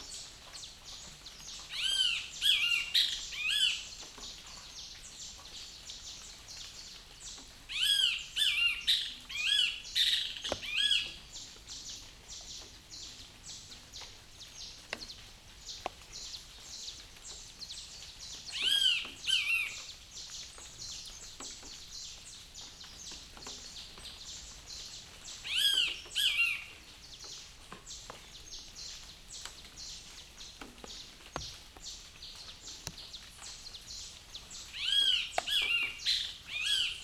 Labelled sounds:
Great Kiskadee (Pitangus sulphuratus)
- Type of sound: song